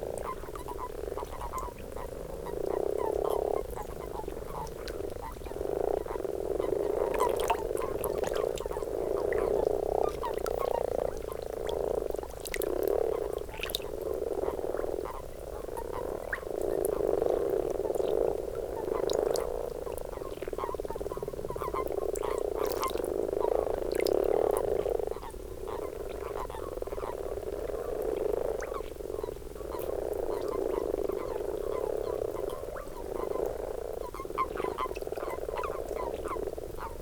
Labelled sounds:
Common Frog (Rana temporaria)
- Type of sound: advertisement call